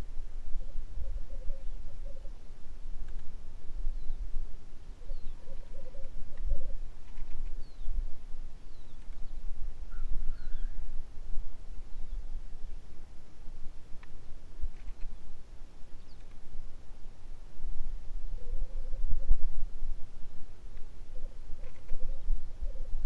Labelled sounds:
Black Grouse (Lyrurus tetrix)